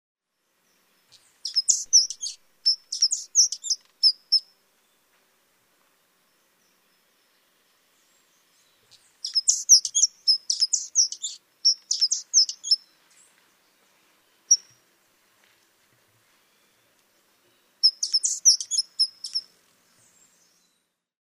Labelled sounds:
Golden-tailed Sapphire (Chrysuronia oenone)
- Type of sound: song
- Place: Florencia road, Caquetá, Colombia
- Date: 2021-11-17 10:00